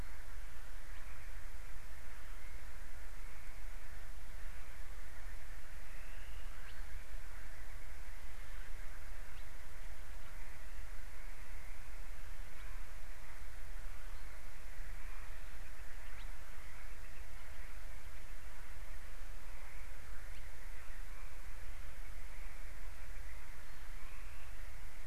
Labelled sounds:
Spotted Crake (Porzana porzana)
- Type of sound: nocturnal flight call
- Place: Arrondissement d'Arles (near Arles), Bouches-du-Rhone, Provence-Alpes-Côte d'Azur, France
- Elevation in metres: 0
- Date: 2024-04-06 04:00